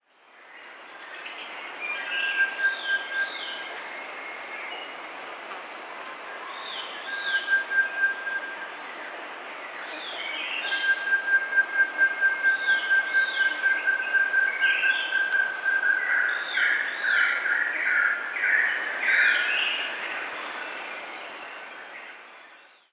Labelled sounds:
Green-legged Partridge (Tropicoperdix chloropus)
- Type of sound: song
- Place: Road to Waterfall, Khao Soi Dao Wildlife Sanctuary, Thailand
- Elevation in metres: 340
- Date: 2014-06-26 08:30